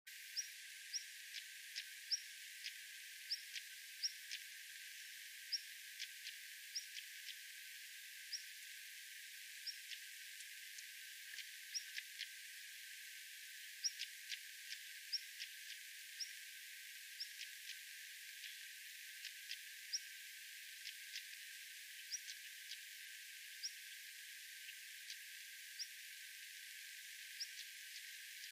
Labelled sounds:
European Stonechat (Saxicola rubicola)
- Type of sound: call
- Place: ruta del agua, guillena, sevilla, andalucía, Spain
- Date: 2015-10-04
- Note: El paraje es un bosque mediterráneo con pinos, quercíneas y matorral variado con suelo montañoso y agreste. Cerca hay un río y un pantano y un túnel de una vía de tren avandonada